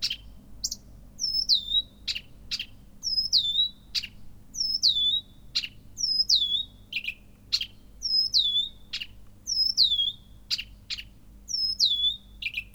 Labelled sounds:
Blyth's Reed Warbler (Acrocephalus dumetorum)